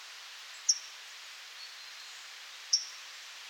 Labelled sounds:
Yellowhammer (Emberiza citrinella)
- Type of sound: call, flight call
- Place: Hov, Uppsala, Uppsala län, Sweden
- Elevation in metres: 30
- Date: 2021-10-14 11:01